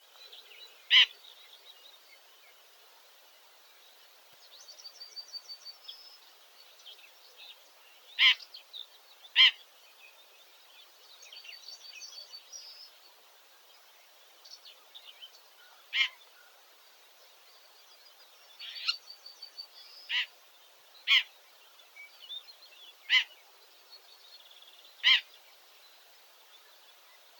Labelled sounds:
Red-backed Shrike (Lanius collurio)
- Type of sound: call, song
- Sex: male
- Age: adult
- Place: Cuxhaven (near Stinstedt), Lower Saxony, Germany
- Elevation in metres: 0
- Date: 2023-05-11 10:30
- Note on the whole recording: Song starting at 0:55